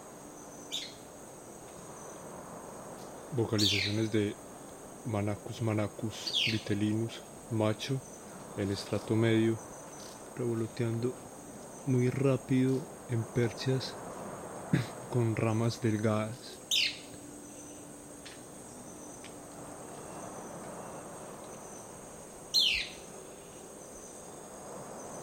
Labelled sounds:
Golden-collared Manakin (Manacus vitellinus)
- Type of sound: call